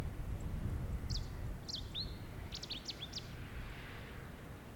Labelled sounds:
Cetti's Warbler (Cettia cetti)
- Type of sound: song
- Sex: male
- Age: adult
- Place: Arrondissement de Quimper (near Plogoff), Finistere, Brittany, France
- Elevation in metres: 0
- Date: 2022-01-14 12:12